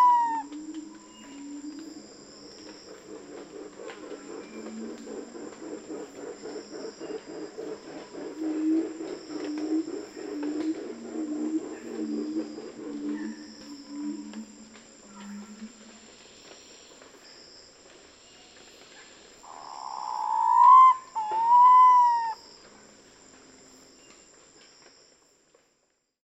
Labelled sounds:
North Moluccan Pitta (Erythropitta rufiventris)
- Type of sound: song